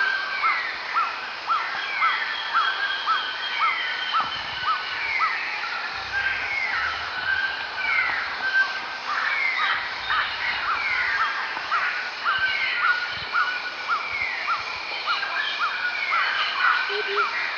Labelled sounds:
Amazonian Trogon (Trogon ramonianus)
- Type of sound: song